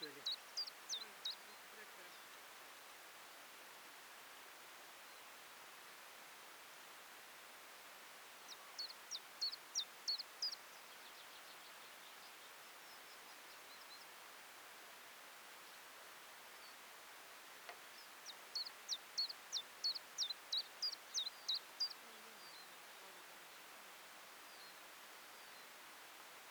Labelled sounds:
Common Chiffchaff (Phylloscopus collybita)
- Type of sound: song